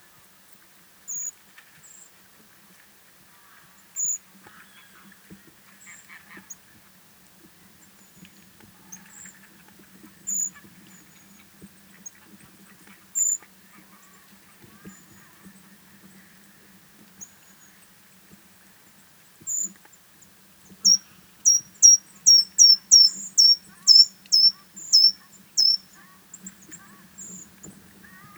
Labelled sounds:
Short-toed Treecreeper (Certhia brachydactyla)
- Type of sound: call
- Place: Suedsee, Laupheim, Biberach, Tübingen, Baden-Württemberg, Germany
- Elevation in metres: 500
- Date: 2023-12-18 10:08